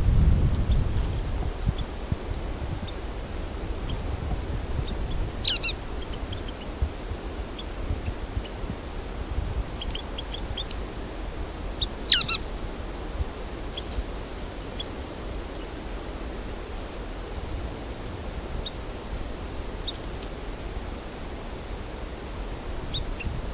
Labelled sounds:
Brown-headed Nuthatch (Sitta pusilla)